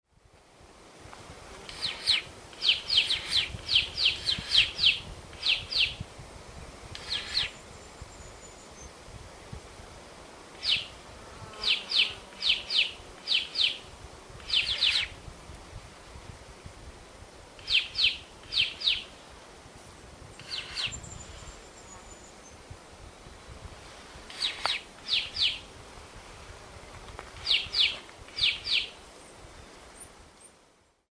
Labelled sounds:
Turquoise Jay (Cyanolyca turcosa)
- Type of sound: song
- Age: adult
- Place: San Lucas, Loja, Loja, Ecuador
- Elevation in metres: 3200
- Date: 2019-10-09 09:30